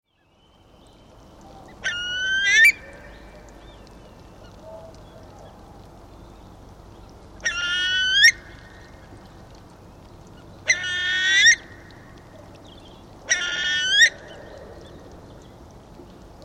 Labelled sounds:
Eurasian Curlew (Numenius arquata)
- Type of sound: call
- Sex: male
- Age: adult
- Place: Touza das Aceñas, O Carreirón, Arousa, Pontevedra, Galicia, Spain
- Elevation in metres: 0
- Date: 2023-01-30 18:30
- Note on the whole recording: A male curlew perched on a rock in the seashore utter a long series of calls. HPF 180 Hz